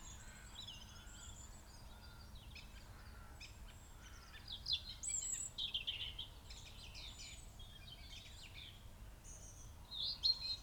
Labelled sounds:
European Robin (Erithacus rubecula)
- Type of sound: song